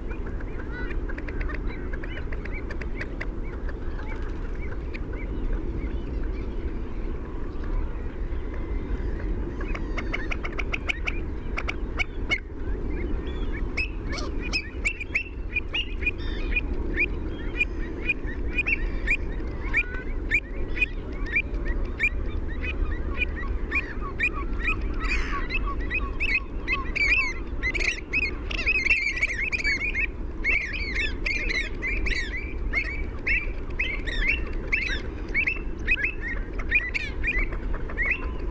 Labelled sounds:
Pied Avocet (Recurvirostra avosetta)
- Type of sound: call